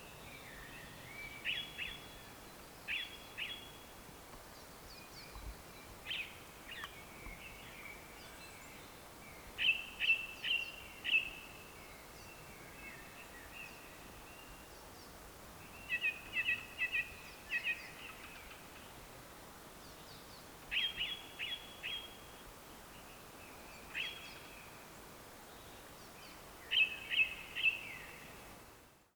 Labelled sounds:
Ring Ouzel (Turdus torquatus)
- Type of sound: song